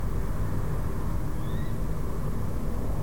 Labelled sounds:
Little Grebe (Tachybaptus ruficollis)
- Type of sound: flight call, nocturnal flight call
- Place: Great Britain (near Hunmanby), North Yorkshire, England, United Kingdom
- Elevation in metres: 60
- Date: 2021-03-25 20:00